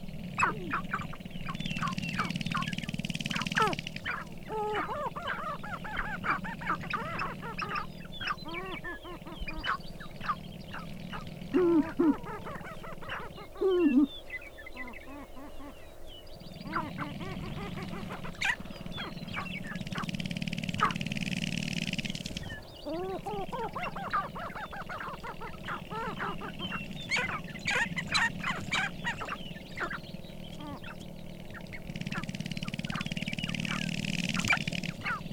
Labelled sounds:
Sharp-tailed Grouse (Tympanuchus phasianellus)